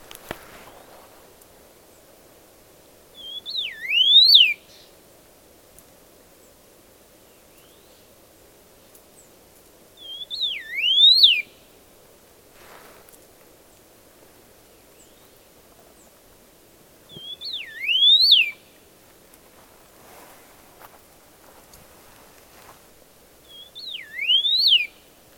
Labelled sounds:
Sunda Bush Warbler (Horornis vulcanius)
- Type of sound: song
- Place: Gunung Welirang Java, Indonesia
- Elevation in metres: 2700
- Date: 2018-10-16 16:30